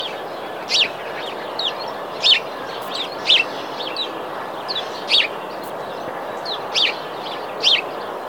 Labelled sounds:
House Sparrow (Passer domesticus)
- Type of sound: call, song
- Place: Great Britain (near Saint Mellons), Cardiff, Wales, United Kingdom
- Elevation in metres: 10
- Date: 2021-01-25 13:20